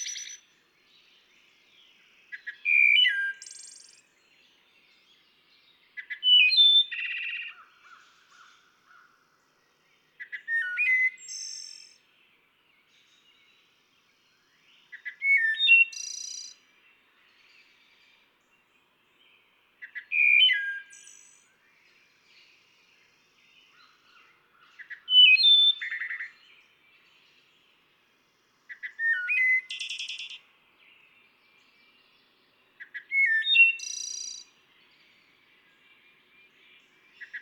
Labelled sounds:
Wood Thrush (Hylocichla mustelina)
- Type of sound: dawn song